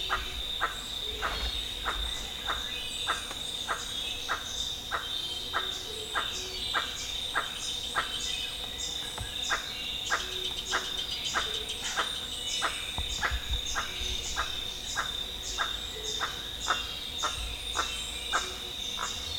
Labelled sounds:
White-throated Toucanet (Aulacorhynchus albivitta)
- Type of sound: song